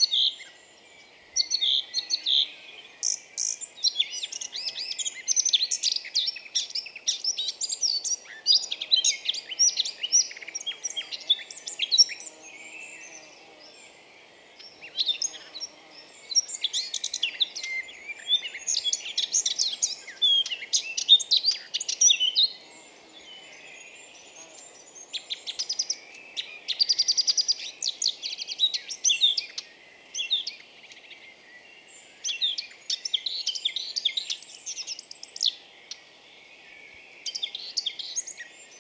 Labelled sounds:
Eurasian Blackcap (Sylvia atricapilla)